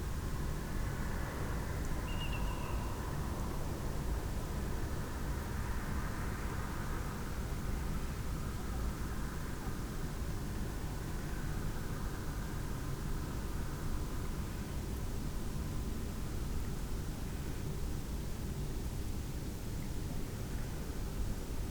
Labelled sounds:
Eurasian Whimbrel (Numenius phaeopus)
- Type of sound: nocturnal flight call
- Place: Great Britain, Dorking, Surrey, England, United Kingdom
- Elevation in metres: 50
- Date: 2020-05-27 01:05